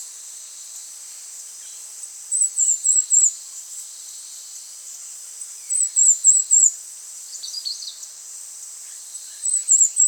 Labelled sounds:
Chestnut-crowned Warbler (Phylloscopus castaniceps)
- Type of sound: song